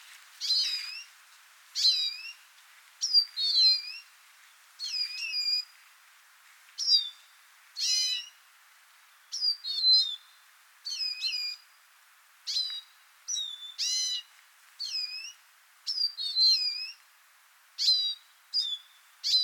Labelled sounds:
Lesser Goldfinch (Spinus psaltria)
- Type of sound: alarm call, call
- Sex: female, male
- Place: Black/Wilford Canyon confluence, Sitgreaves National Forest, Navajo County, Arizona, United States
- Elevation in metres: 2100
- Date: 2014-09-03 08:30
- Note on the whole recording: Pair giving alarm calls, perched over a Northern Pygmy-Owl which was holding a vole or something similar